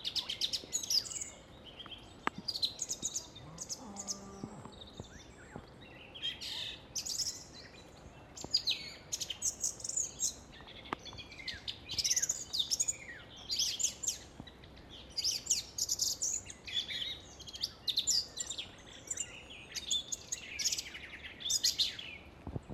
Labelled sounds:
Song Thrush (Turdus philomelos)
- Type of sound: song